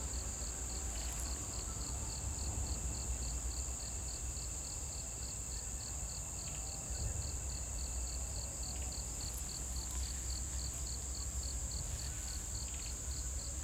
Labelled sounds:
Yellow-rumped Flycatcher (Ficedula zanthopygia)
- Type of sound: call
- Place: Liaohe Park, Siping, Jilin, China
- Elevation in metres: 110
- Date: 2023-08-22 10:00